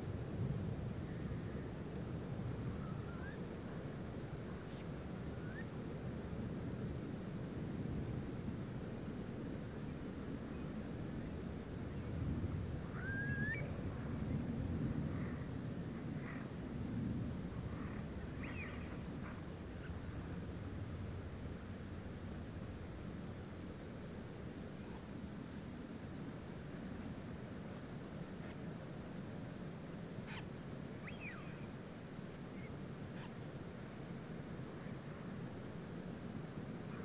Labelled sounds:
Redwing (Turdus iliacus)
- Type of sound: nocturnal flight call